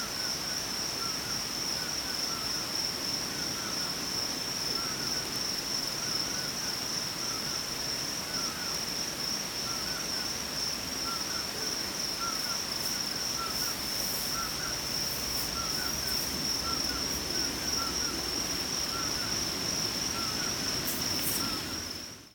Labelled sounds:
Common Poorwill (Phalaenoptilus nuttallii)
- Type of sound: song